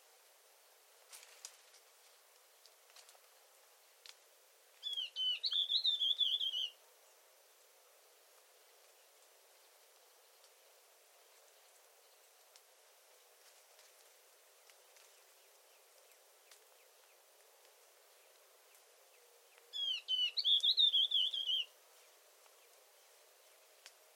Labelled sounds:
Jerdon's Babbler (Chrysomma altirostre)
- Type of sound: song